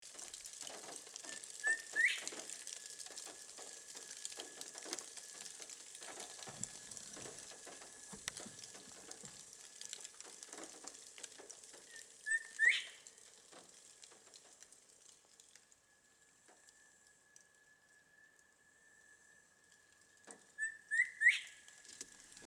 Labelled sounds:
Spot-bellied Bobwhite (Colinus leucopogon)
- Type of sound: song
- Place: Cerca Rio Quezalapa, Suchitoto, Cuscatlán, El Salvador
- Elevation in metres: 300
- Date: 2015-04-02 18:00
- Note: Light rain sound. Bird was heard while driving heading to Suchitoto. Bird was hidden in the shrubs at dusk. There was a light rain and the sound of drops falling on top of the vehicle, can be heard in the recording